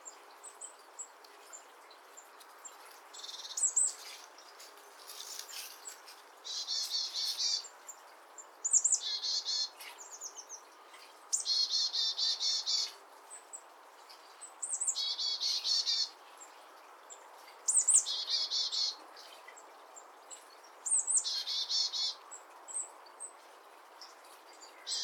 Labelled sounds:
Marsh Tit (Poecile palustris)
- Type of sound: call